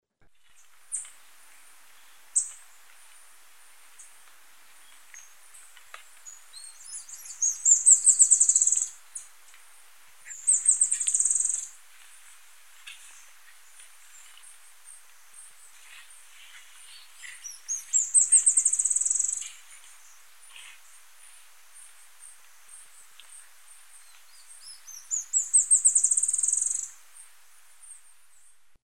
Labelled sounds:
Rufous-rumped Antwren (Euchrepomis callinota)
- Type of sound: call, song
- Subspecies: callinota
- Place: Pichincha: Mindo area, Ecuador
- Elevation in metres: 1650
- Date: 1996-01-23